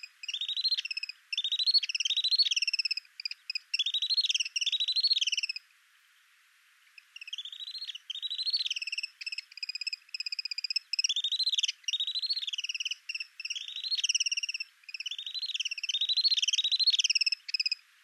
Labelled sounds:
Mouse-colored Thistletail (Asthenes griseomurina)
- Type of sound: song